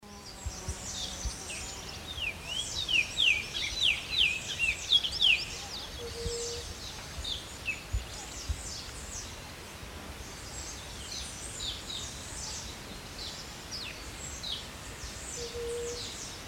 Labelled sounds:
Large-billed Seed Finch (Sporophila crassirostris)
- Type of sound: song
- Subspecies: occidentalis
- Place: Esmeraldas: ca.1.5 km N Sapayo, Ecuador
- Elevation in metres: 170
- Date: 2007-03-26 11:13